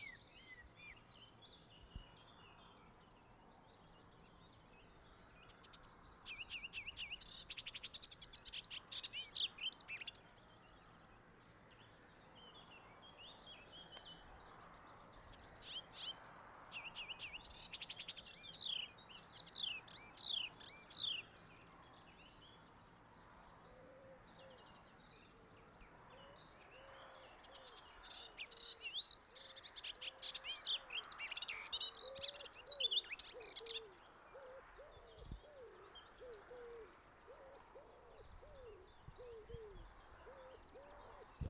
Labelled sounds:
Melodious Warbler (Hippolais polyglotta)
- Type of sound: song